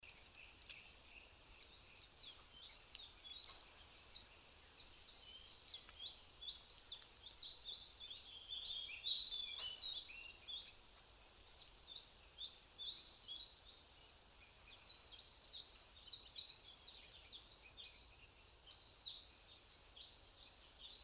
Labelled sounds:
Yellow-bellied Tit (Pardaliparus venustulus)
- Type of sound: song, subsong
- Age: adult
- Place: Shanghai Zoo, Shanghai Shi, China
- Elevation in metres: 10
- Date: 2023-03-31 8:45